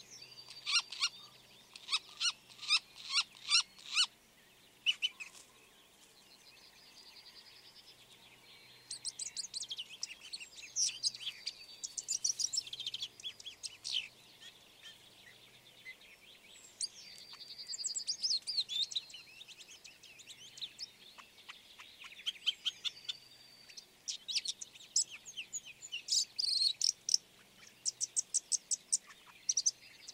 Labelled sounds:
Red-backed Shrike (Lanius collurio)